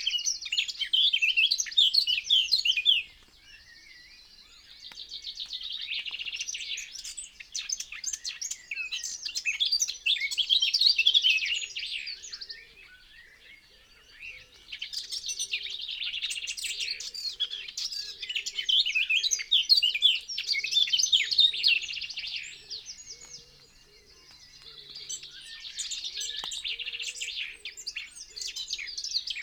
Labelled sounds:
Eurasian Blackcap (Sylvia atricapilla)
- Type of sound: song